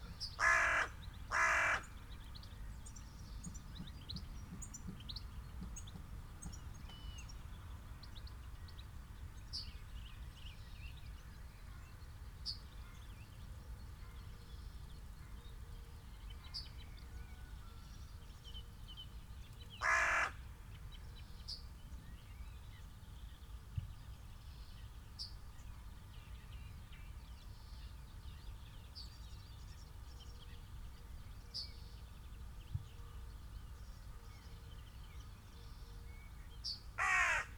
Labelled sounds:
Carrion Crow (Corvus corone)
- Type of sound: call